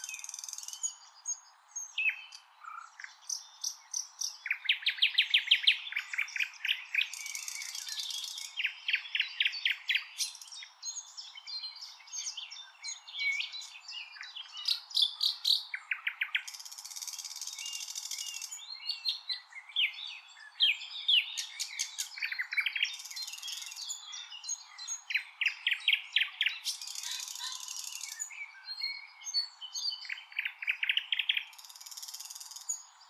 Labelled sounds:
Thrush Nightingale (Luscinia luscinia)
- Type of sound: song